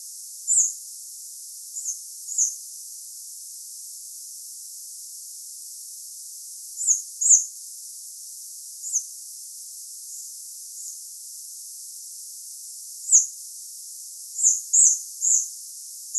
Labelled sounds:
Hawfinch (Coccothraustes coccothraustes)
- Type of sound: call
- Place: Augsburg, Bavarian Swabia, Bavaria, Germany
- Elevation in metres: 500
- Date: 2015-11-28 08:00